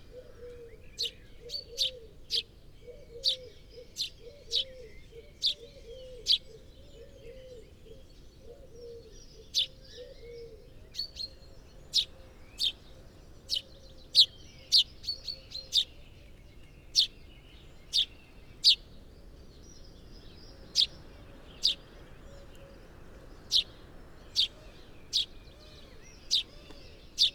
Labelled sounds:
Eurasian Tree Sparrow (Passer montanus)
- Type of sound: call